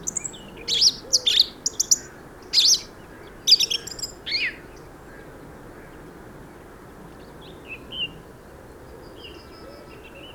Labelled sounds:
Song Thrush (Turdus philomelos)
- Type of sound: song